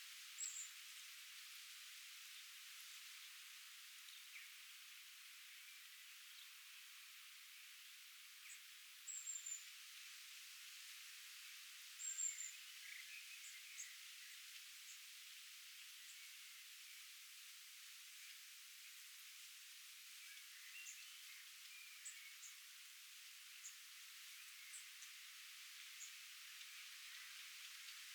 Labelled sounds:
Long-tailed Tit (Aegithalos caudatus)
- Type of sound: call